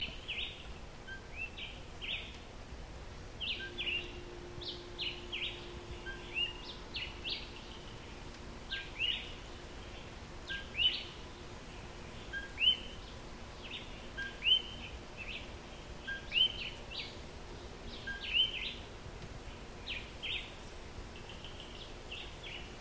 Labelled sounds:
Black-whiskered Vireo (Vireo altiloquus)
- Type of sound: song
- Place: Arecibo Observatory, Puerto Rico
- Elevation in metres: 300
- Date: 2012-03-11
- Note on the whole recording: I identified the bird by voice but didn't see it. A coqui frog is also audible in the recording